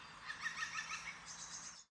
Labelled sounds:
European Green Woodpecker (Picus viridis)
- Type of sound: flight call
- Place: Genneper Parken, Eindhoven, Noord-Brabant, Netherlands
- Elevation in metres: 20
- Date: 2018-08-17 22:02